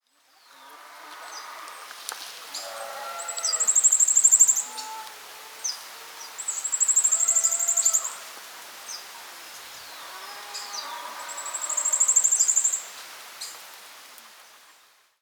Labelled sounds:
Fawn-breasted Tanager (Pipraeidea melanonota)
- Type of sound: song
- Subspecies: venezuelensis
- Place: Reserva San Rafael, Vereda La Aguadita, Fusafasugá, Cundinamarca, Colombia
- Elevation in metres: 2000
- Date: 2015-05-09 10:32